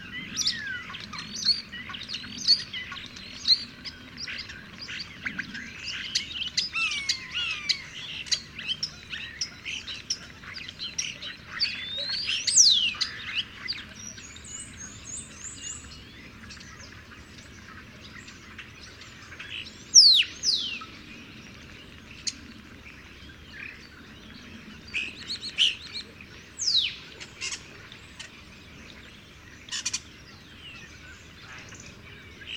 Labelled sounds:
Common Starling (Sturnus vulgaris)